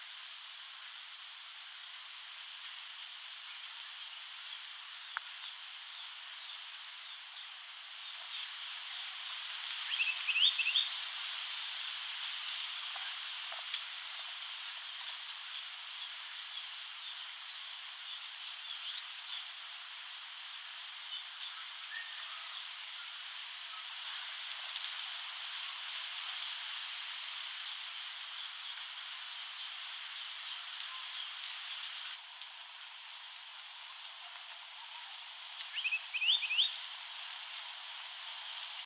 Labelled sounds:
Helmeted Manakin (Antilophia galeata)
- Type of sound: song